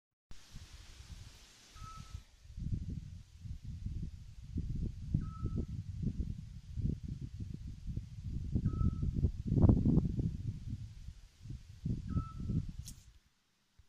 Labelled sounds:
Eurasian Scops Owl (Otus scops)
- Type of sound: song
- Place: Pomponesco, Provincia di Mantova, Lombardia, Italy
- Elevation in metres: 20
- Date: 2017-05-11 00:00